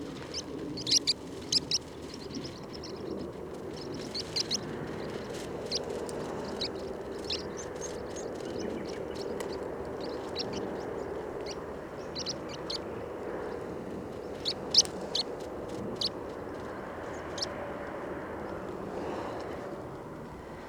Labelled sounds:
Meadow Pipit (Anthus pratensis)
- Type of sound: flight call
- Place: Gif sur Yvette - Mairie (near Gif-sur-Yvette), Essonne, Île-de-France, France
- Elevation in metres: 90
- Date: 2018-09-22 10:09
- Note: 5 individus, cris de conversation